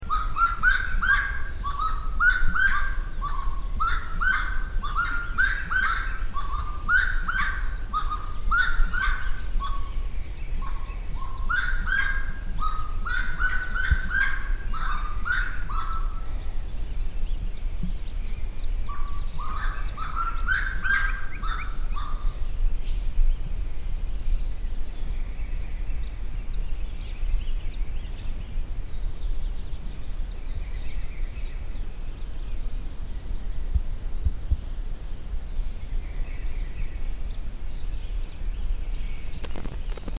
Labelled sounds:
Slaty-breasted Wood Rail (Aramides saracura)
- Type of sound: song
- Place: Bom Jardim da Serra, Santa Catarina, Brazil
- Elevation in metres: 1400
- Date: 2009-11-24